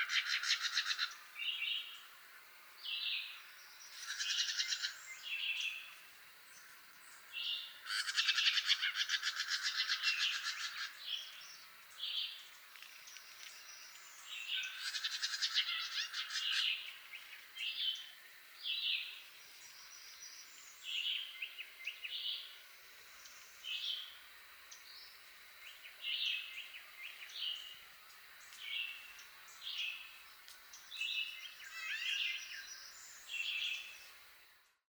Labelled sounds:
Blue-headed Vireo (Vireo solitarius)
- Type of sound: call